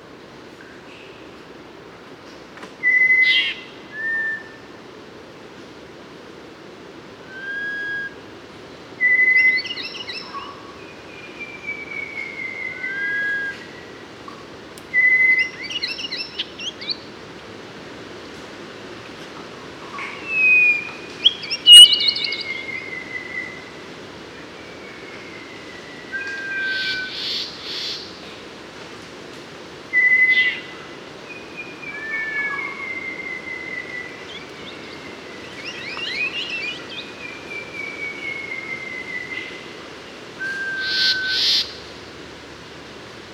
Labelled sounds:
Mangrove Robin (Peneothello pulverulenta)